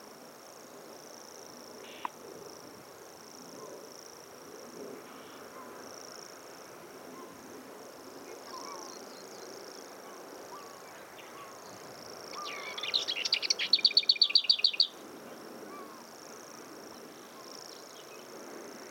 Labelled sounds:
Lesser Whitethroat (Curruca curruca)
- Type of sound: song